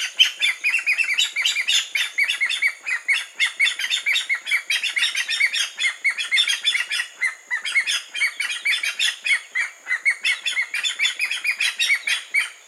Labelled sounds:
Woodford's Rail (Hypotaenidia woodfordi)
- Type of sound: song